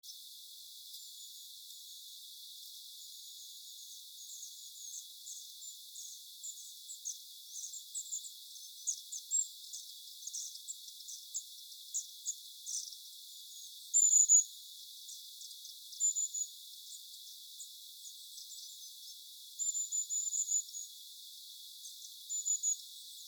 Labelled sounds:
Long-tailed Tit (Aegithalos caudatus)
- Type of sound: call
- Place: Elbrusskiy rayon, Kabardino-Balkarskaya Republits, Russian Federation
- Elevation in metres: 1500
- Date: 2016-10-13 08:00